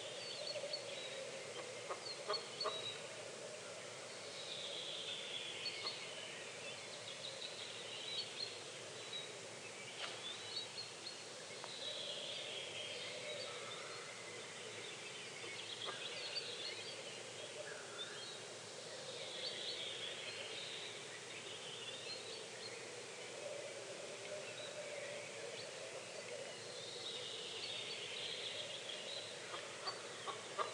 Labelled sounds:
Western Capercaillie (Tetrao urogallus)
- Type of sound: call